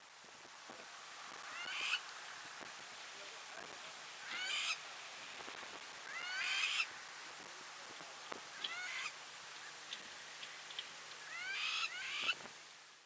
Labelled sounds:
Crowned Lapwing (Vanellus coronatus)
- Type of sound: call
- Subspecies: demissus
- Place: Hargeisa City, Somaliland, Somalia
- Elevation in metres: 1300
- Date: 2014-03-30 16:00